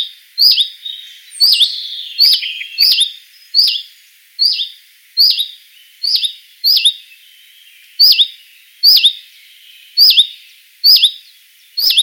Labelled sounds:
Common Chiffchaff (Phylloscopus collybita)